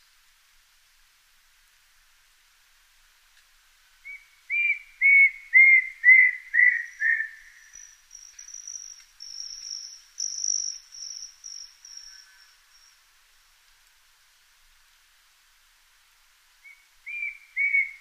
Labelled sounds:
Ocellated Quail (Cyrtonyx ocellatus)
- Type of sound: call